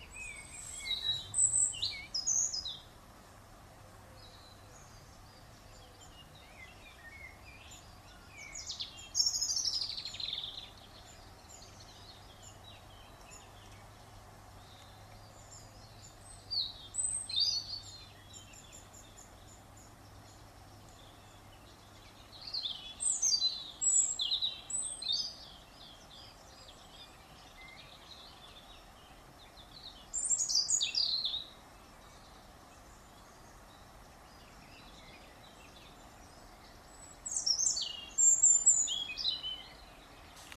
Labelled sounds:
European Robin (Erithacus rubecula)
- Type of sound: song